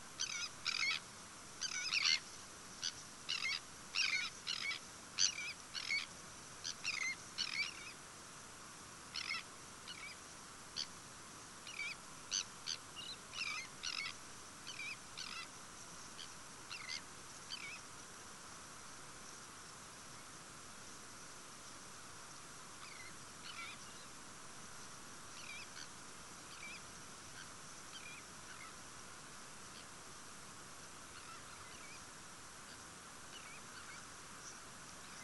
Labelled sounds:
Sandwich Tern (Thalasseus sandvicensis)
- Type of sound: nocturnal flight call